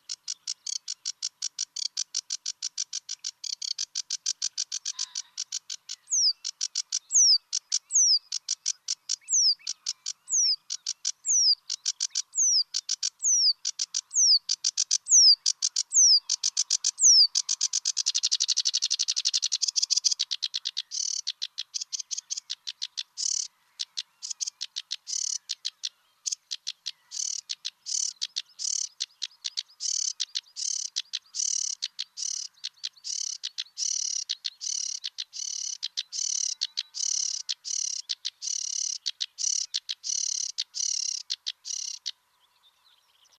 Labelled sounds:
Sedge Warbler (Acrocephalus schoenobaenus)
- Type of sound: song